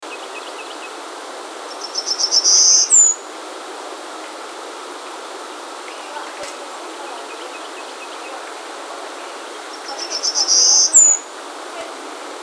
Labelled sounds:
Golden-cheeked Warbler (Setophaga chrysoparia)
- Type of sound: song
- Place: Friedrich Park, San Antonio, Bexar, Texas, United States
- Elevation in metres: 380
- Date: 2017-03-19 11:30